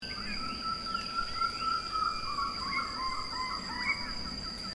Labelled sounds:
Red-billed Dwarf Hornbill (Lophoceros camurus)
- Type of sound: song
- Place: Mbam et Djerem National Park, WCS research station for Chimpanzee studies, main camp, Cameroon
- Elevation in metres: 750
- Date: 2019-03-04 18:00
- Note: Different male as XC467992 , recording distance between point was 400 meters!!, also singing from canopy. This is the first cut of the series